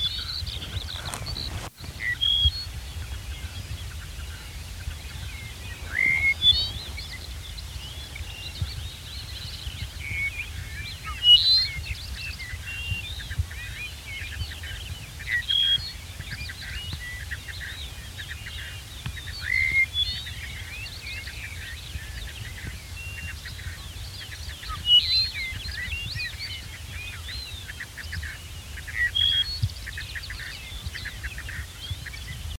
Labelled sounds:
Dupont's Lark (Chersophilus duponti)
- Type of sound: song